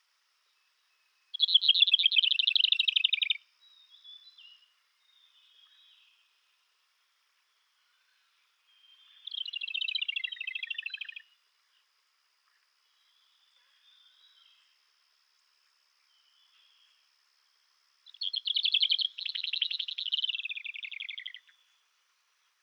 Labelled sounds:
Rufous-tailed Robin (Larvivora sibilans)
- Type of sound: song